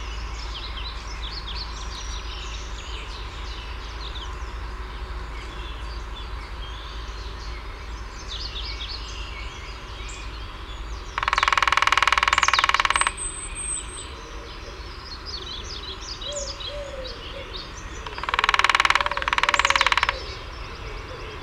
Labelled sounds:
Lesser Spotted Woodpecker (Dryobates minor)
- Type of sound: drumming